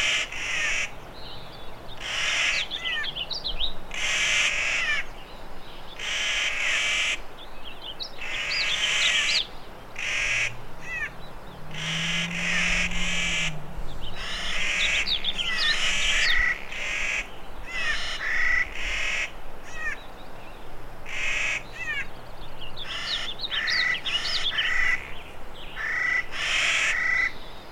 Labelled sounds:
Clark's Nutcracker (Nucifraga columbiana)
- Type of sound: call